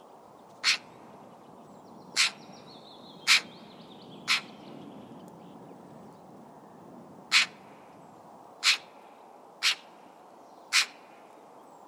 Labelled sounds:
Eurasian Magpie (Pica pica)
- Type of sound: call
- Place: Obbola, Umeå, Västerbottens län, Sweden
- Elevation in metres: 10
- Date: 2017-05-25 13:30